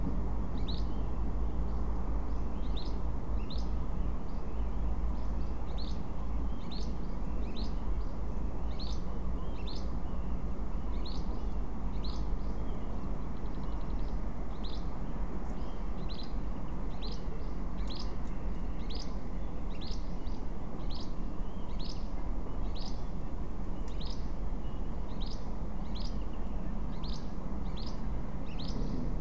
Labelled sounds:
Tufted Tit-Tyrant (Anairetes parulus)
- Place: Centro de humedales, Valdivia, Los Ríos, Chile
- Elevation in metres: 10
- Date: 2022-09-24 07:00
- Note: Passive Acoustic Monitoring Time: UTC-3